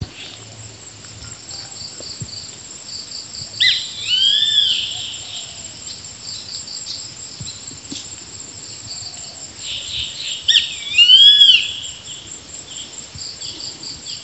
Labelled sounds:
Grey-faced Buzzard (Butastur indicus)
- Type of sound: call
- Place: Tambon Wang Katha, Amphoe Pak Chong, Chang Wat Nakhon Ratchasima, Thailand
- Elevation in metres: 440
- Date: 2018-12-20 17:30